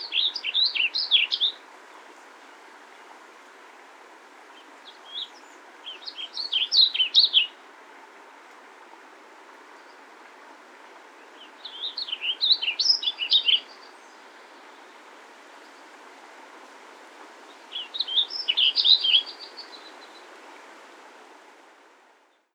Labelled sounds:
Warbling Vireo (Vireo gilvus)
- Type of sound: song